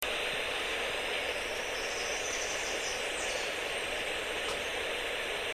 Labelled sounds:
Three-striped Warbler (Basileuterus tristriatus)
- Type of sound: song
- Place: La Aurora, Galan, Yariguies, Santander, Colombia
- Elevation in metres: 2700